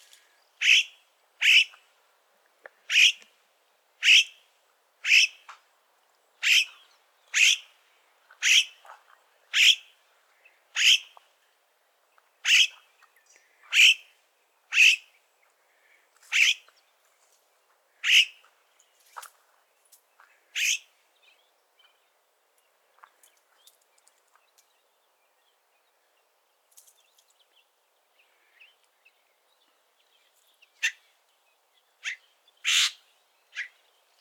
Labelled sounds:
Florida Scrub Jay (Aphelocoma coerulescens)
- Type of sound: call
- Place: Wabasso Scrub Conservation Area, Indian River County, Florida, United States
- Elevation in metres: 10
- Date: 2017-03-11 10:30
- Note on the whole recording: Separate vocalization starts at 0:30 can't remember if it's different bird or not